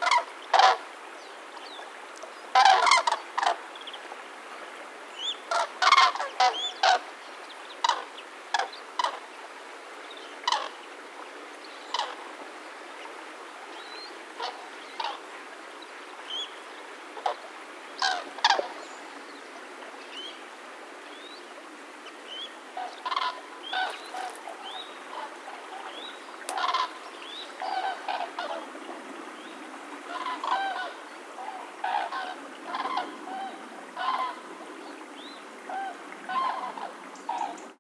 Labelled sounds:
Common Crane (Grus grus)
- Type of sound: flight call